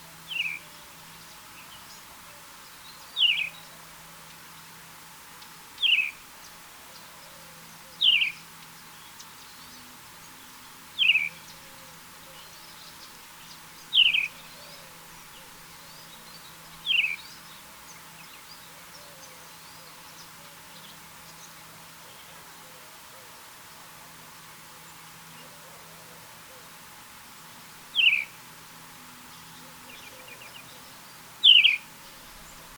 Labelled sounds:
Blackstart (Oenanthe melanura)
- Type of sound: song